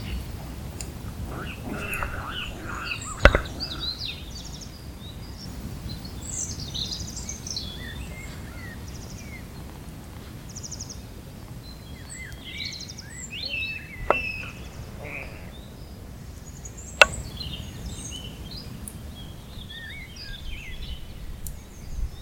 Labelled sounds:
Water Rail (Rallus aquaticus)
- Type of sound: song
- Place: Gmina Leszno (near Łubiec), Powiat warszawski zachodni, Mazowieckie, Poland
- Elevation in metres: 80
- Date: 2021-04-19 08:00